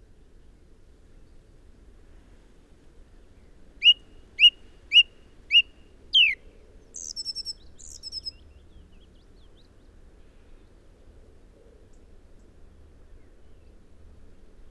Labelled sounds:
Song Thrush (Turdus philomelos)
- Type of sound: song